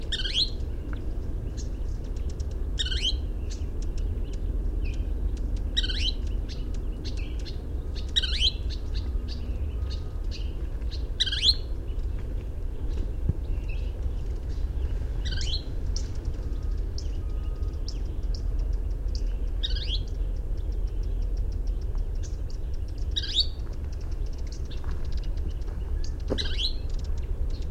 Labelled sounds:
Thick-billed Kingbird (Tyrannus crassirostris)
- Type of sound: call
- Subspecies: pompalis
- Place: Cerro Viejo San Augustin Cuyutlan, Jalisco, Mexico
- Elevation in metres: 1800
- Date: 2017-01-10 08:00
- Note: wildtronics mono amplified dr05 Scrub